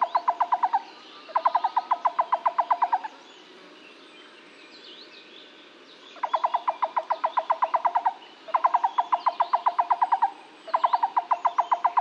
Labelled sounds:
Chinese Barbet (Psilopogon faber)
- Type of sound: song